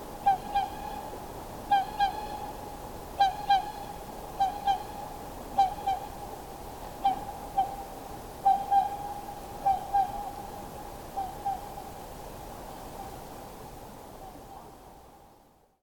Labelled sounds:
Whooper Swan (Cygnus cygnus)
- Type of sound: flight call